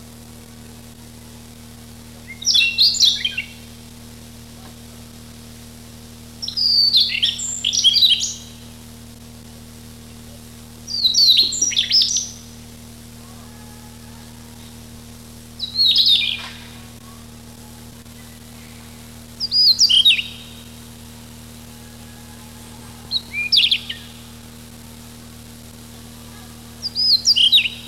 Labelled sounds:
Siberian Rubythroat (Calliope calliope)
- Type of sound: song